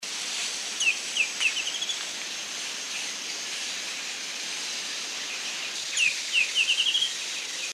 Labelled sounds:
Black-capped Becard (Pachyramphus marginatus)
- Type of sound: song
- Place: Igarapé São José, Parque Nacional da Amazônia, Itaituba, Pará, Brazil
- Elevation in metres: 45
- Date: 2012-08-05 8:46